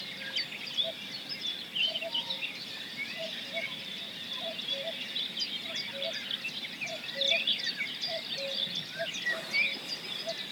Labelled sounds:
Little Bittern (Ixobrychus minutus)
- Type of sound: song
- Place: Dahme-Spreewald (Wolziger See), Brandenburg, Germany
- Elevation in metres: 30
- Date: 2020-06-26 04:14